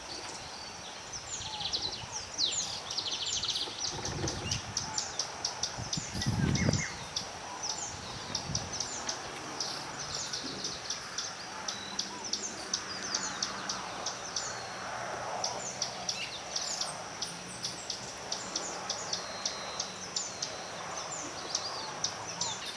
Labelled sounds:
Common Tody-Flycatcher (Todirostrum cinereum)
- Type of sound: call, song
- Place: Embrapa Arroz-Feijão, Goianira, Goiás, Brazil
- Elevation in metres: 750
- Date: 2022-12-29 8:24